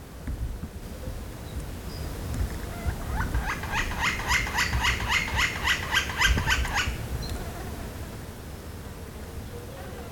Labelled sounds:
Green-barred Woodpecker (Colaptes melanochloros)
- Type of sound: song
- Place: Victoria, Entre Ríos, Argentina
- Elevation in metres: 10
- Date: 2021-08-03 12:00